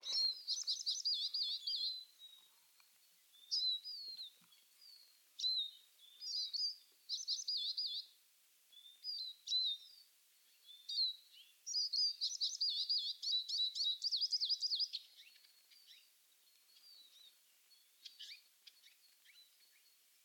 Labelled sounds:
Eurasian Siskin (Spinus spinus)
- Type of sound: song
- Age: adult
- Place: Snieznik Massif, Kłodzko County, Lower Silesian Voivodeship, Poland
- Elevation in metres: 1200
- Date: 2023-05-04 19:00
- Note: spruce forest, mountain